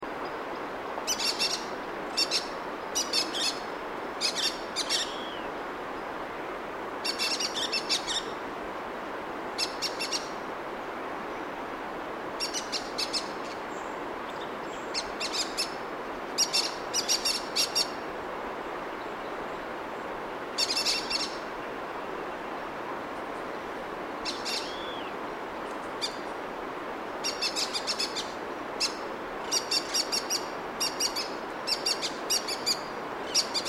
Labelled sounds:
Painted Parakeet (Pyrrhura picta)
- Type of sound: call
- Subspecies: eisenmanni
- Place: Flores, Veraguas Province, Panama
- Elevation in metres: 200
- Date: 2010-06-20 8:30
- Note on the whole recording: Considered by most authorities to be a full species, Azuero Parakeet